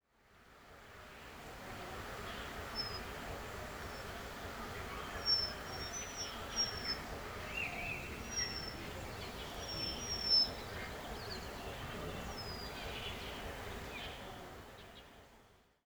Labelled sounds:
Japanese Waxwing (Bombycilla japonica)
- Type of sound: call, flight call
- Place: Tianlin Community, Shanghai, China
- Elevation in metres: 10
- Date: 2023-04-29 07:00